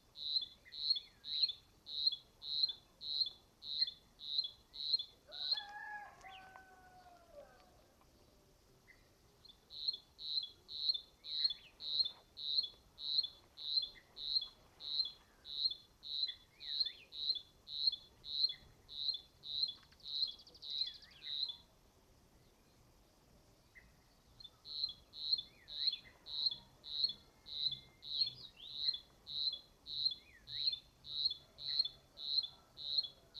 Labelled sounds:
Russet Bush Warbler (Locustella mandelli)
- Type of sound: call